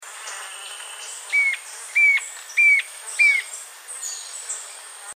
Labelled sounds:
Sclater's Antwren (Myrmotherula sclateri)
- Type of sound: song
- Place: Cristalino Jungle Lodge, MT, Brazil
- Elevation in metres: 250
- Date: 2009-09-09 07:50